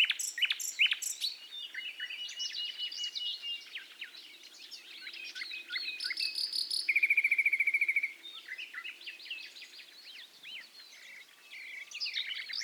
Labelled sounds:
Common Nightingale (Luscinia megarhynchos)
- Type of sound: song